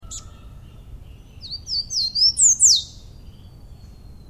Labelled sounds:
Golden-crowned Warbler (Basileuterus culicivorus)
- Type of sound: song
- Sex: male
- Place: Serra da Cantareira State Park. São Paulo, Brazil
- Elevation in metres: 900
- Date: 1999-10-01 09:00